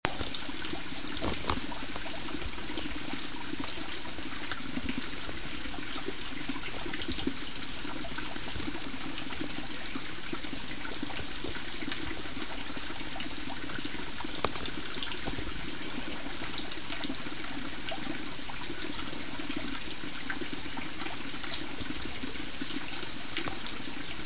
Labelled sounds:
Golden-crowned Tanager (Iridosornis rufivertex)
- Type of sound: call
- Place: Lepipuerto, Serrania de los Yariguies, Colombia
- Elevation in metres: 2900
- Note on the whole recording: At least some of the calls on this cut are of this species